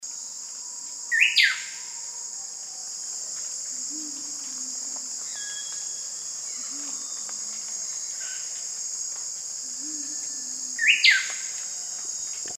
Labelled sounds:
Black-sided Robin (Poecilodryas hypoleuca)
- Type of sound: song
- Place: Saporkren, Waigeo Selatan, Kabupaten Raja Ampat, Papua Barat, Indonesia
- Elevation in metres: 200
- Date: 2016-09-27 07:00
- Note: ID uncertain. Bird called from dense secondry scrub and only seen briefly dashing across path on playback. Looked like a Monach and when comparing to other recordings on XC closest fit was Spot-winged XC18719. Re-identified as Black-sided Robin. 19/10/17